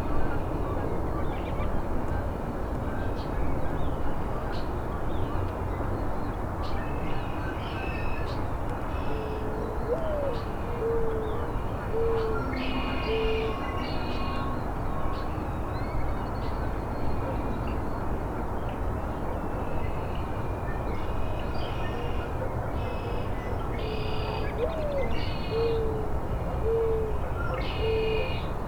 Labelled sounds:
Mourning Dove (Zenaida macroura)
- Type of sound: song